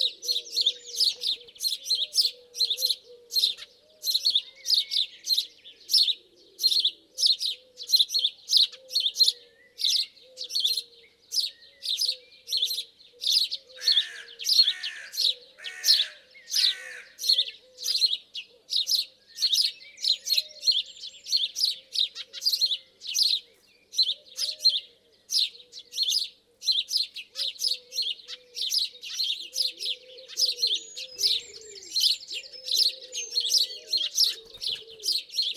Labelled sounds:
House Sparrow (Passer domesticus)
- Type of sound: call